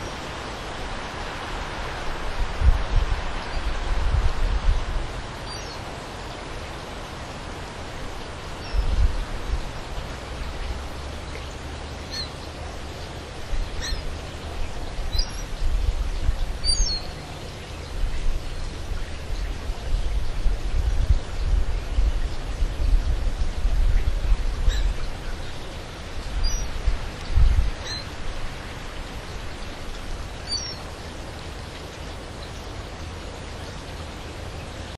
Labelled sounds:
Short-billed Gull (Larus brachyrhynchus)